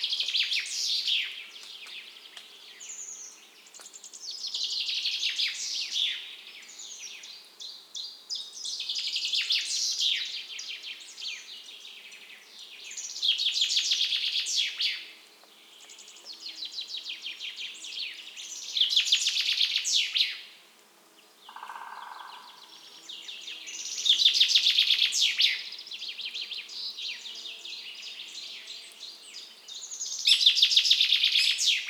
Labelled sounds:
Common Chaffinch (Fringilla coelebs)
- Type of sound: song